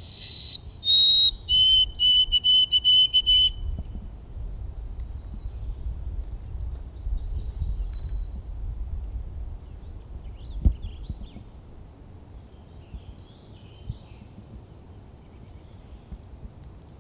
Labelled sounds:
White-throated Sparrow (Zonotrichia albicollis)
- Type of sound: song